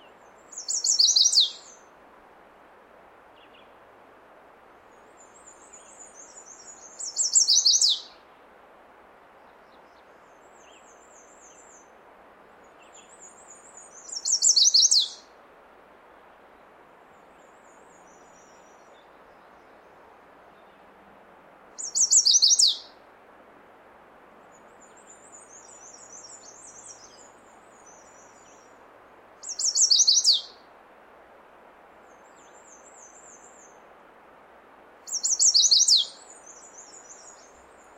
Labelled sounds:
American Redstart (Setophaga ruticilla)
- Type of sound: song